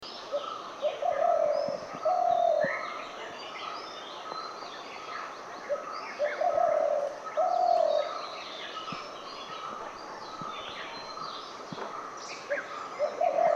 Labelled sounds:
Spotted Dove (Spilopelia chinensis)
- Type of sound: song
- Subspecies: suratensis
- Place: nr Mudumalai, Mel Kamanahalli, Chamarajanagar, Karnataka, India
- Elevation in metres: 900
- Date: 2016-02-08 07:20